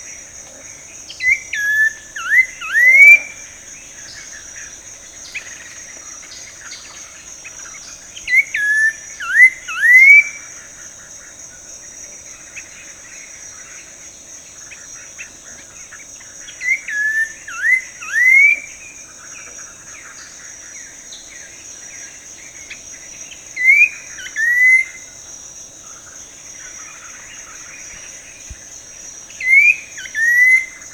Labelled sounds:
Tanzanian Illadopsis (Illadopsis distans)
- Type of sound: song